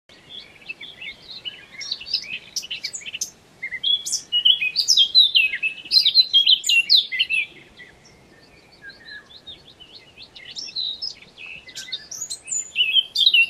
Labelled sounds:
Eurasian Blackcap (Sylvia atricapilla)
- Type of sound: song
- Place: Brandenburg (near Königs Wusterhausen), Brandenburg, Germany
- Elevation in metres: 40
- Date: 2017-06-07 04:25